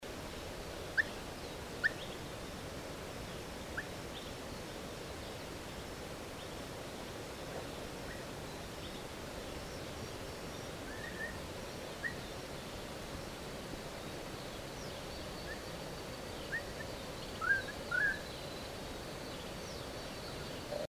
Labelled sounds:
Least Nighthawk (Chordeiles pusillus)
- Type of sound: call, song
- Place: Ciudad Pérdida/ Puerto Santander, Amazonas, Colombia
- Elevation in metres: 320
- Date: 2022-02-18 05:30